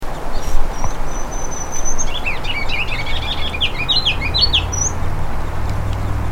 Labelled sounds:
Ruby-crowned Kinglet (Corthylio calendula)
- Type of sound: song
- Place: North Saskatchewan River east bank, Saskatoon, SK, Canada
- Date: 2013-05-08 11:47